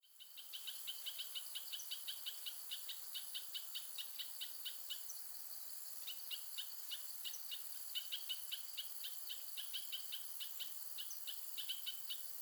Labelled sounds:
Stripe-throated Bulbul (Pycnonotus finlaysoni)
- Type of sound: call
- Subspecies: eous
- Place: Cat Tien National Park, Đồng Nai, Vietnam
- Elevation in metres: 150
- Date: 2022-09-23 17:30